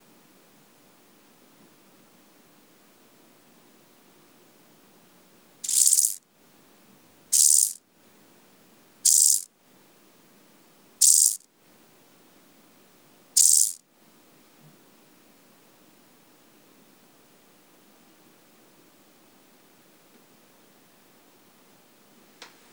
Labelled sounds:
Field Grasshopper (Chorthippus brunneus)
- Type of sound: calling song
- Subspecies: brunneus
- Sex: male
- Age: adult
- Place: Ticino, Sopraceneri, Val Vegornèss, N. Sonogno, Switzerland
- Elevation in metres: 900
- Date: 1992-09-23
- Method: studio recording